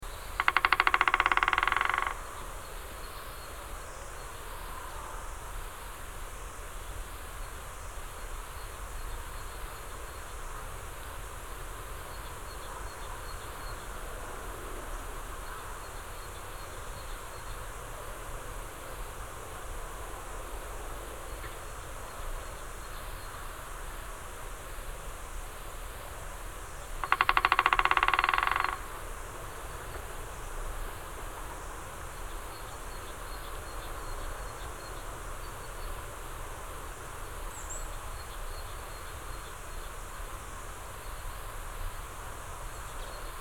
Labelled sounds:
White-backed Woodpecker (Dendrocopos leucotos)
- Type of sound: drumming
- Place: Båtfors, Uppland, Sweden
- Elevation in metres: 0
- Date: 1992-03-21 07:30